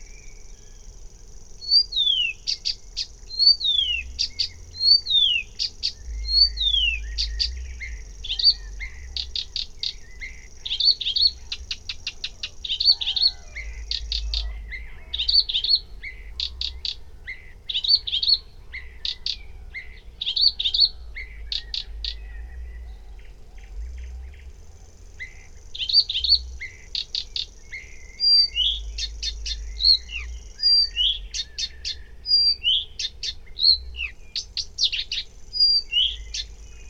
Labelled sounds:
Blyth's Reed Warbler (Acrocephalus dumetorum)
- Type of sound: song